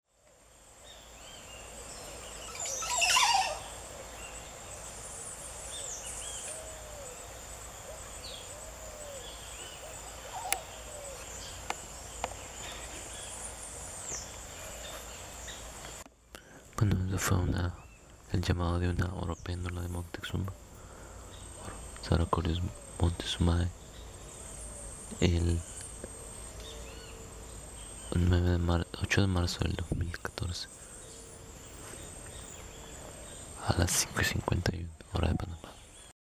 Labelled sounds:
Montezuma Oropendola (Psarocolius montezuma)
- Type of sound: call
- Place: STRI laboratory, Isla Colon, Bocas del Toro, Panama
- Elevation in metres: 0
- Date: 2014-03-08